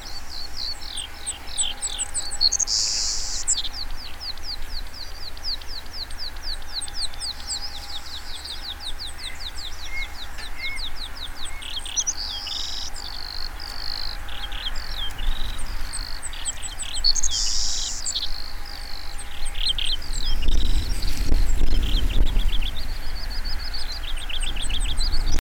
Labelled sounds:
Eurasian Skylark (Alauda arvensis)
- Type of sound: song